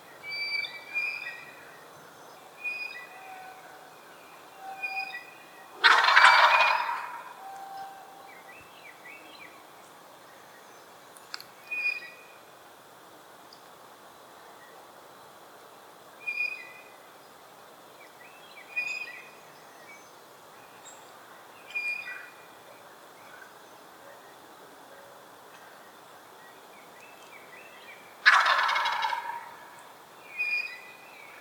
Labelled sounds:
Wild Turkey (Meleagris gallopavo)